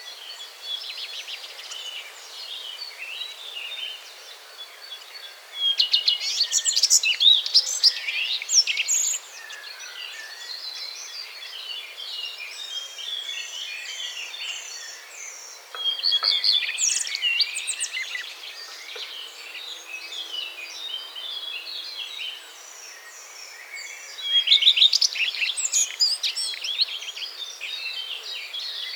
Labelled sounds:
Common Redstart (Phoenicurus phoenicurus)
- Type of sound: song